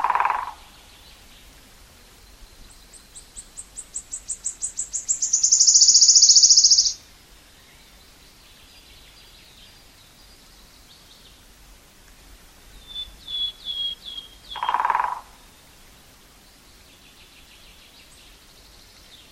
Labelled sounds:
Great Spotted Woodpecker (Dendrocopos major)